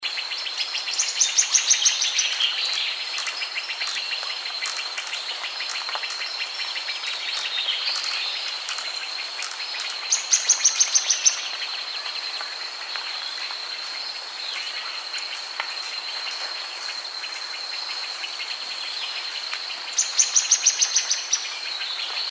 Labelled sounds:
Streaked Xenops (Xenops rutilans)
- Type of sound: song
- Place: Parapetiguasu, Serrania Imboche, Santa Cruz, Bolivia
- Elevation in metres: 1100
- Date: 2004-12-04 7:30